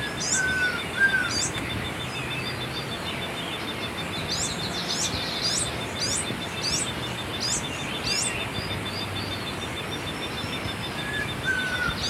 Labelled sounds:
Rufous-chested Tanager (Thlypopsis ornata)
- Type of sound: dawn song